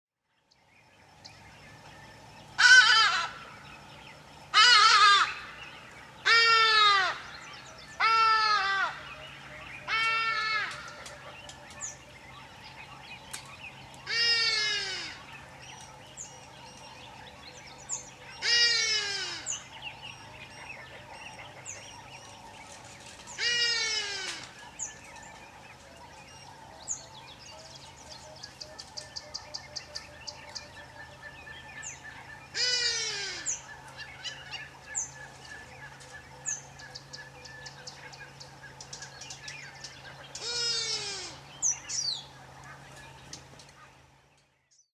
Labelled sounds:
Hadada Ibis (Bostrychia hagedash)
- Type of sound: call
- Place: Kafue National Park, Zambia
- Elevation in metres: 1100
- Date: 2023-08-26 07:30